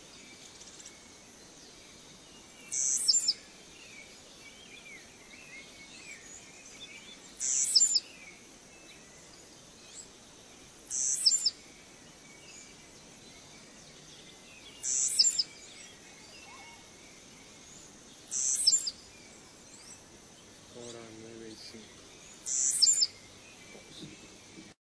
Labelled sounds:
Blue-black Grassquit (Volatinia jacarina)
- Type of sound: song